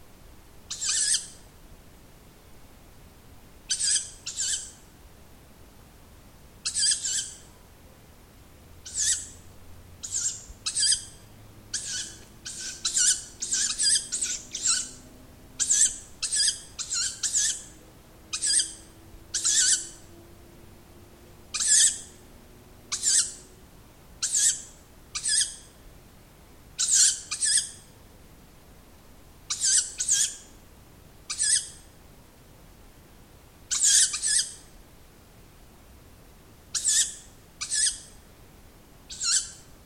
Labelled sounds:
Tawny Owl (Strix aluco)
- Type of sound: begging call
- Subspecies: aluco
- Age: juvenile
- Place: Szava, Siklós District, Baranya, Hungary
- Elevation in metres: 140
- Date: 2017-05-27 22:00
- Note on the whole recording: No modification. About three juveniles were calling from the canopy of a strip of woodland